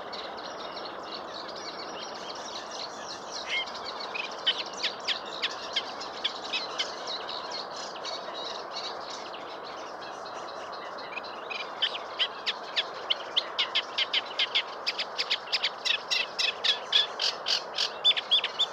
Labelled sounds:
Eurasian Reed Warbler (Acrocephalus scirpaceus)
- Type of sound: song